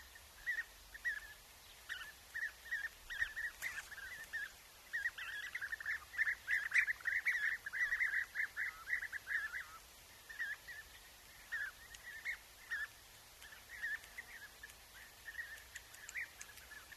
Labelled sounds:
European Bee-eater (Merops apiaster)